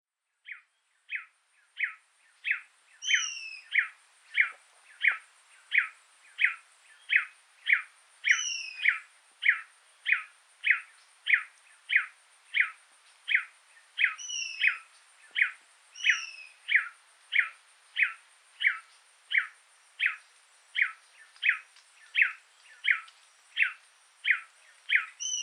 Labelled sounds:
Grey-headed Bristlebill (Bleda canicapillus)
- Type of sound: call
- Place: Farasuto Forest, Gambia
- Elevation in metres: 10
- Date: 2021-11-27 12:44